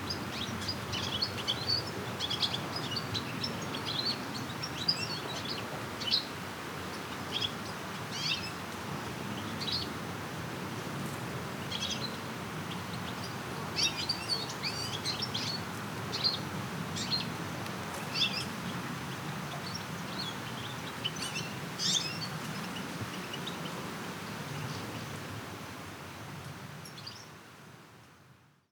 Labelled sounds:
European Goldfinch (Carduelis carduelis)